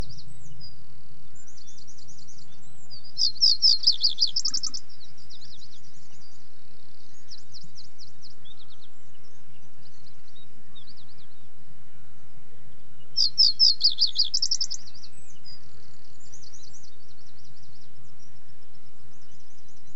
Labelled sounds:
Common Reed Bunting (Emberiza schoeniclus)
- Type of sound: song
- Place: Tacumshane, Wexford, County Wexford, Ireland
- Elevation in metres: 0
- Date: 2022-05-31 07:30